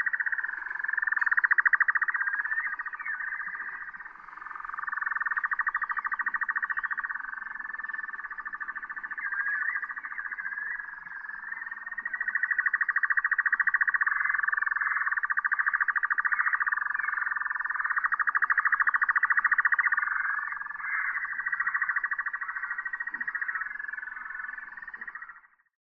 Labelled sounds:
Square-tailed Nightjar (Caprimulgus fossii)